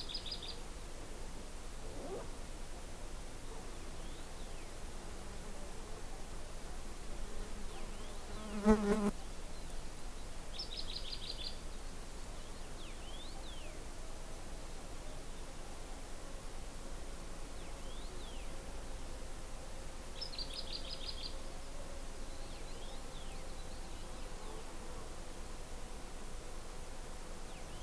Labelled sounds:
Dusky Warbler (Phylloscopus fuscatus)
- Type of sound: song